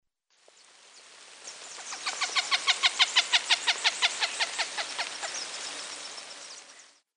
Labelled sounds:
Spot-flanked Gallinule (Porphyriops melanops)
- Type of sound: song
- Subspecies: bogotensis
- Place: Finca El Emporio (represa), Villa de Leyva, Boyaca, Colombia
- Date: 2002-06-04
- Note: Very sporadic sound